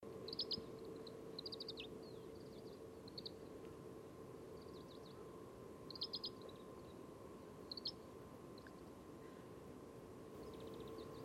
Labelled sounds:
Grey-capped Greenfinch (Chloris sinica)
- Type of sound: call
- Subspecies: minor
- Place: Karuizawa-machi, Nagano-ken, Japan
- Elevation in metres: 1000
- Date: 2015-01-18 10:00